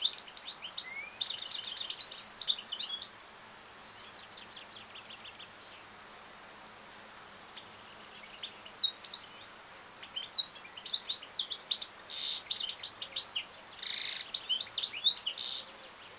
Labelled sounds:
European Goldfinch (Carduelis carduelis)